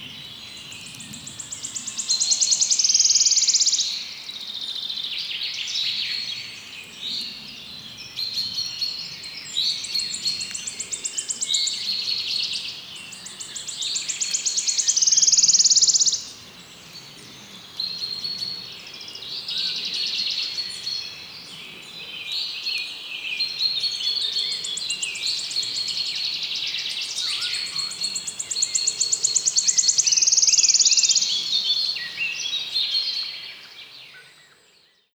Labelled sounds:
Wood Warbler (Phylloscopus sibilatrix)
- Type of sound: song